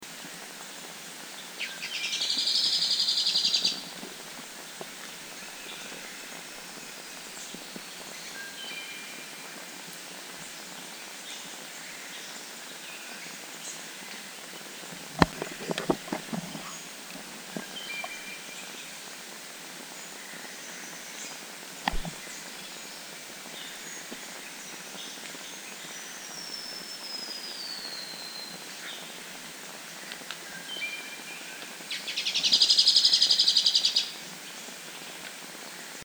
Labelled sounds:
Greenish Tyrannulet (Phyllomyias virescens)
- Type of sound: song
- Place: Monte Alegre, Telêmaco Borba, Paraná, Brazil
- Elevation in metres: 850
- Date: 2012-03-30 07:00
- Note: FNJV 29939 - Casa da Floresta